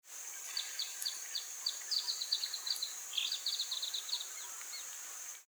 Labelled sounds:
Buff-throated Apalis (Apalis rufogularis)
- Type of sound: call
- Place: Kirimia, Semuliki National Park, Bundibugyo, Western Region, Uganda
- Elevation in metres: 700
- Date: 2015-03-07 10:10